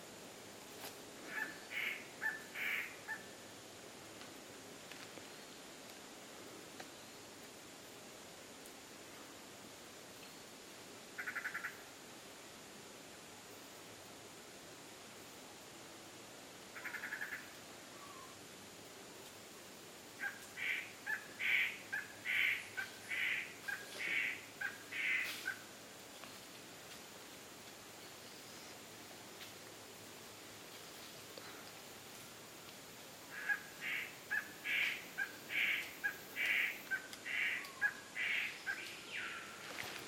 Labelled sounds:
Grey Antbird (Cercomacra cinerascens)
- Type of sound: song
- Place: Sinop, Mato Grosso, Estrada Clotilde, Brazil
- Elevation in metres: 380
- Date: 2023-02-17 16:59